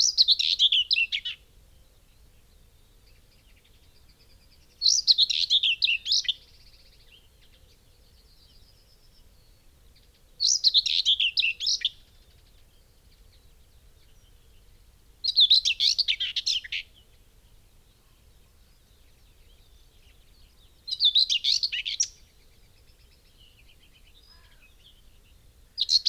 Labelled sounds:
Common Whitethroat (Curruca communis)